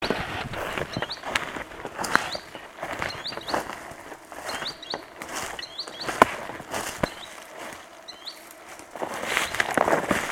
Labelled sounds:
Green Sandpiper (Tringa ochropus)
- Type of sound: call
- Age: adult
- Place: Momskiy Natsional'nyy Ulus, Sakha Republic, Russian Federation
- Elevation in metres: 340
- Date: 2021-07-09 08:30